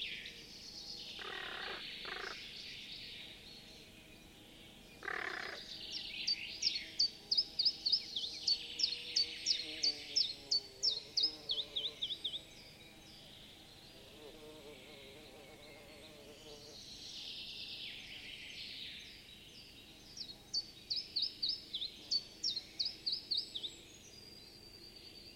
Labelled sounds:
Common Chiffchaff (Phylloscopus collybita)
- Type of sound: song